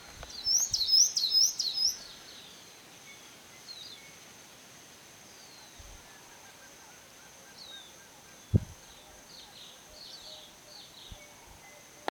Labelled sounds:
Cabanis's Bunting (Emberiza cabanisi)
- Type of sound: song
- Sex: male
- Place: Choma, Southern, Zambia
- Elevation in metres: 1300
- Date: 2015-05-09 13:00
- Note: A single call given by a male from the top of a large dead tree. Apologies for the long silence at the end